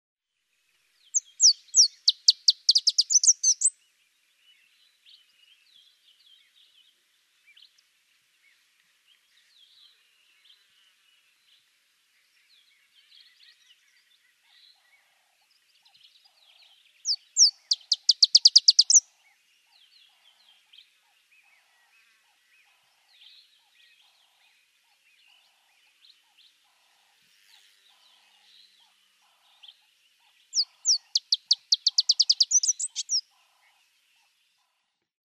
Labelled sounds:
Marico Sunbird (Cinnyris mariquensis)
- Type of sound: song
- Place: Mkhuze Game Reserve, Kwazulu-Natal, South Africa
- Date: 2014-11-03 10:00
- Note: ID certainty 80%. Either this species or Purple-banded Sunbird, which both fit better than Neergaard's Sunbird for this unseen bird